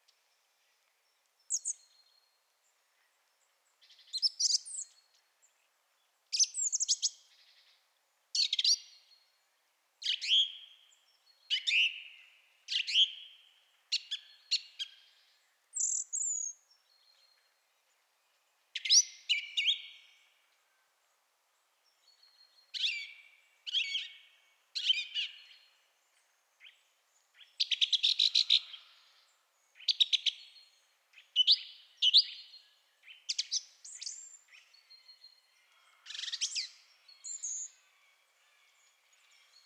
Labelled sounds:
Song Thrush (Turdus philomelos)
- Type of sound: song